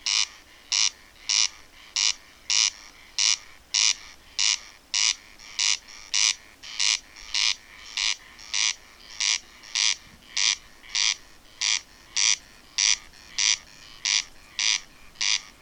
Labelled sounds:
Corn Crake (Crex crex)
- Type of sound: song